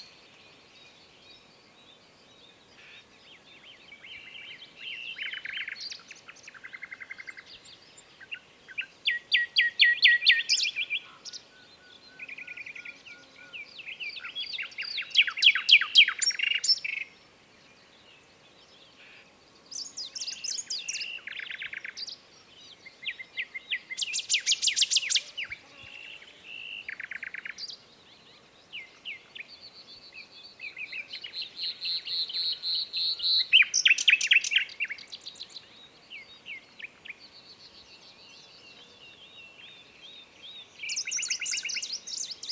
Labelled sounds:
Common Nightingale (Luscinia megarhynchos)
- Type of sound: song